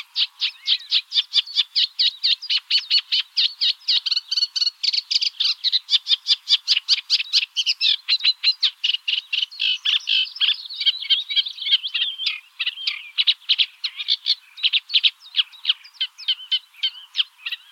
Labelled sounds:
Eurasian Reed Warbler (Acrocephalus scirpaceus)
- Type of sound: song